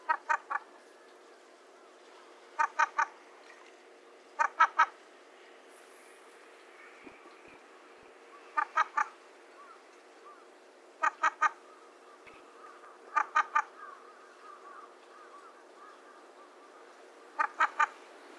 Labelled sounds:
Slaty-backed Gull (Larus schistisagus)
- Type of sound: call
- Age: adult
- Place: Rausu, Menashi District, Hokkaido, Japan
- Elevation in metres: 0
- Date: 2020-02-17 15:42